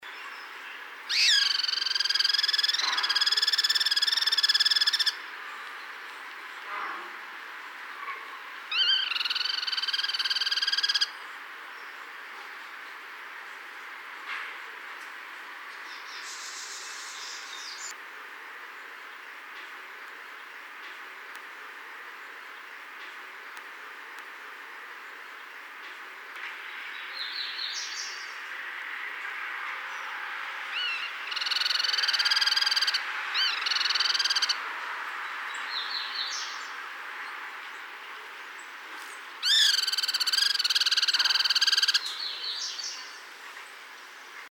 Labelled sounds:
Cliff Flycatcher (Hirundinea ferruginea)
- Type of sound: call
- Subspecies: bellicosa
- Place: Serra dos Carajás. In the mine town, Brazil
- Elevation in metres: 340
- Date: 2005-10-26 13:54